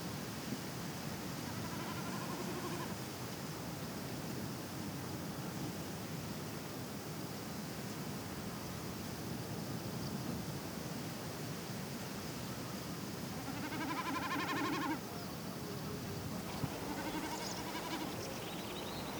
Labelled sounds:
Common Snipe (Gallinago gallinago)